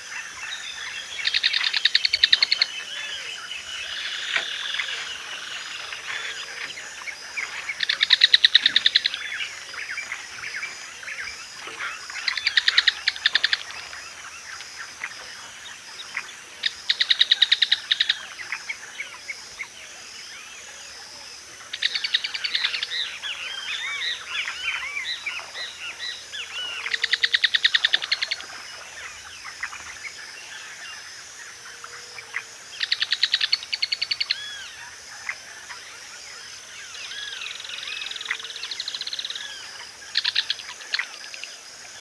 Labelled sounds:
Yellow-chinned Spinetail (Certhiaxis cinnamomeus)
- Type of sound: call